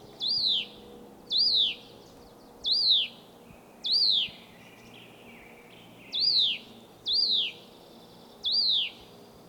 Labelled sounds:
Hutton's Vireo (Vireo huttoni)
- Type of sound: song
- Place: Prescott National Forest (near Prescott), Yavapai, Arizona, United States
- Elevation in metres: 1800
- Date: 2013-05-09 08:30
- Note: Bird was singing in the crown of a Ponderosa Pine